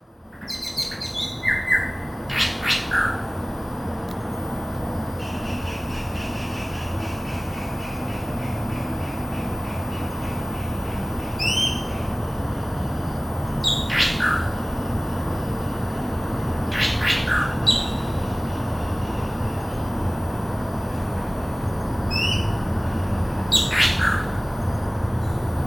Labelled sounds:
Greater Racket-tailed Drongo (Dicrurus paradiseus)
- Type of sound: call, song
- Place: Mount Faber Park, Singapore
- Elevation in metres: 100
- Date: 2021-01-07 17:30